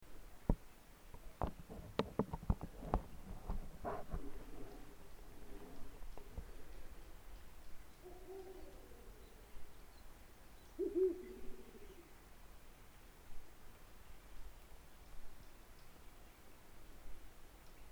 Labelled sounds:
Lesser Horned Owl (Bubo magellanicus)
- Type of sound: song
- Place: Valle Challhuaco, Bariloche (PN Nahuel Huapi), Río Negro, Argentina
- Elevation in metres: 1500
- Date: 2012-11-11 20:30
- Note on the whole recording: BLL 360-22 (Table 2). Lopez-Lanus (en prensa) New species of Bubo according to the bioacustic comparative analysis of Lesser Horned Owl (Bubo magellanicus) and other taxa of the Andes with the subspecies Bubo virginianus in America. Hornero